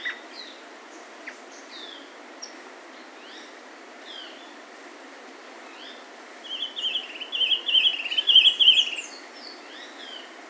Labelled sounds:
Ashy-headed Greenlet (Hylophilus pectoralis)
- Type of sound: song